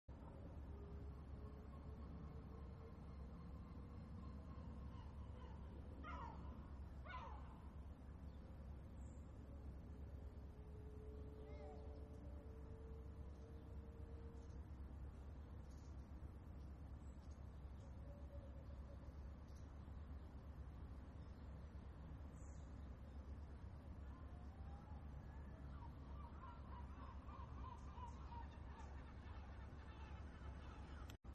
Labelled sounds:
Yellow-legged Gull (Larus michahellis)
- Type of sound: call, flight call
- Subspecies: michahellis
- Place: Villa Bellagamba (near Chiavari), Città Metropolitana di Genova, Liguria, Italy
- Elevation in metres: 130
- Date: 2016-12-26 15:30